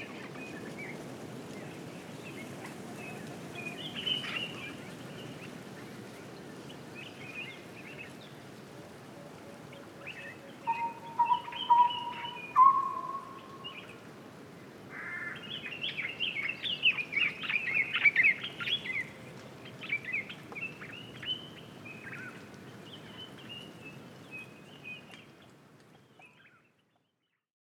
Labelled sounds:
Black-collared Barbet (Lybius torquatus)
- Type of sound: call
- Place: Mogalakwena (near Melk River), Waterberg District Municipality, Limpopo, South Africa
- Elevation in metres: 1200
- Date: 2023-09-11 09:30